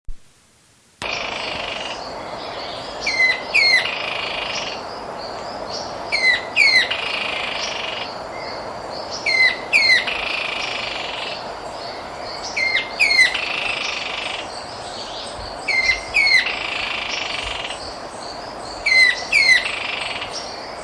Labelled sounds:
Eastern Woodhaunter (Automolus subulatus)
- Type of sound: call
- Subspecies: subulatus
- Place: Pantiacolla Lodge, Manu, Madre de Dios, Peru
- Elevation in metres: 500
- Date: 2003-09-30